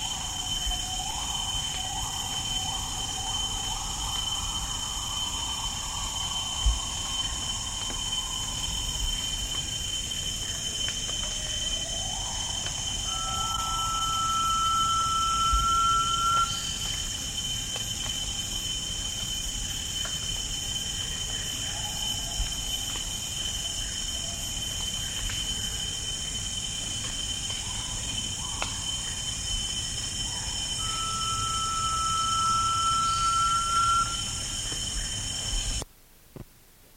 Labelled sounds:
Garnet Pitta (Erythropitta granatina)
- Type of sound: song